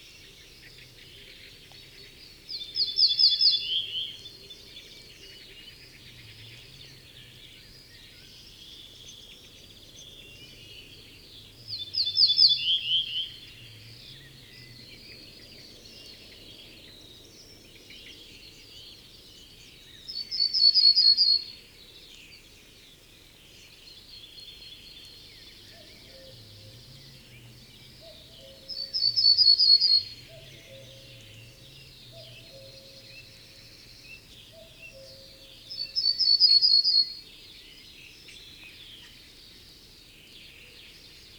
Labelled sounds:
Ortolan Bunting (Emberiza hortulana)
- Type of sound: song